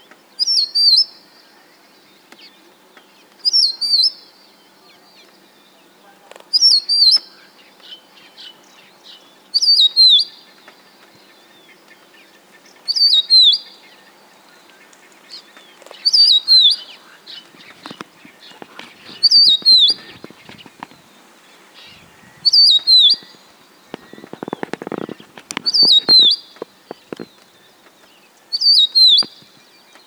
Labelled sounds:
Rufous-naped Lark (Mirafra africana)
- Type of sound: song